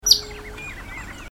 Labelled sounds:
Ash-throated Casiornis (Casiornis fuscus)
- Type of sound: canto
- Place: Hotel Pedra dos Ventos, Quixada-CE, Ceará, Brazil
- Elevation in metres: 215
- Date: 2016-01-30 06:30
- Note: remarks:Guiando; habitat:Caatinga; recorder:Sony PCM-M10; microphone:Não; volume setting:6.; weather:Ensolarado